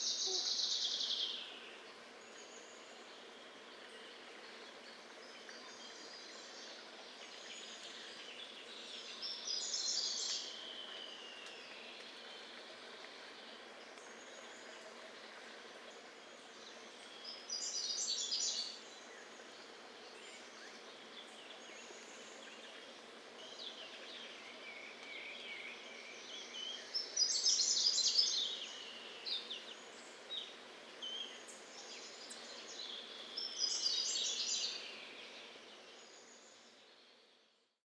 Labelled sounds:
Souimanga Sunbird (Cinnyris sovimanga)
- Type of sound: song